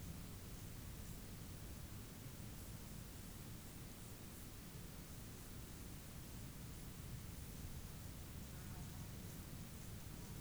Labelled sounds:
Chorthippus mollis
- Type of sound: calling song